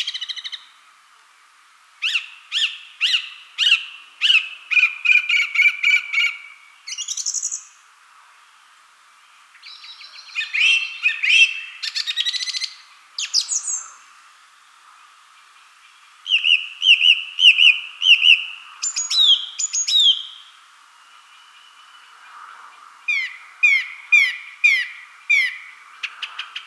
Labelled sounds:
Song Thrush (Turdus philomelos)
- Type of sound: song